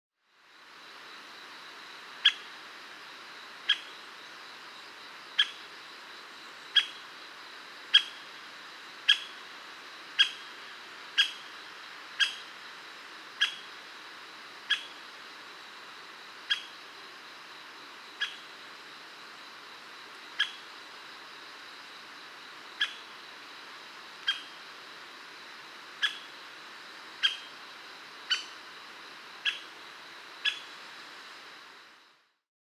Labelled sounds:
White-backed Woodpecker (Dendrocopos leucotos)
- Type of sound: call
- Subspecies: owstoni
- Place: Amami forest, south-east part of Amami, Japan
- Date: 2015-05-30 7:00